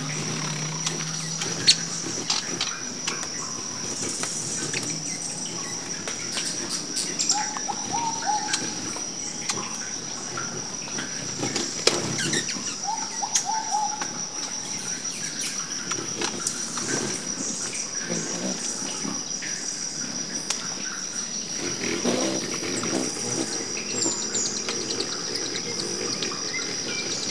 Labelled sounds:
Rufous-tailed Hummingbird (Amazilia tzacatl)
- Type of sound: call